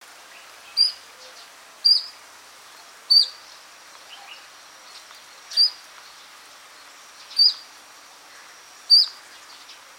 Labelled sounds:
Common Chiffchaff (Phylloscopus collybita)
- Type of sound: call
- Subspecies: tristis
- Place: Botanical Garden, Eilat, Israel
- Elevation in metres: 40
- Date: 2017-02-21 07:30